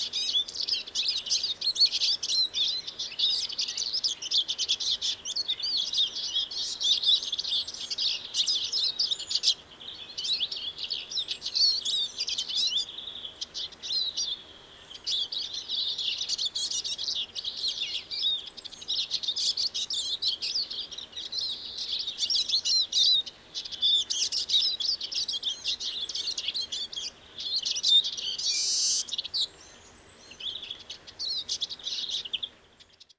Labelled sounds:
Eurasian Siskin (Spinus spinus)
- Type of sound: song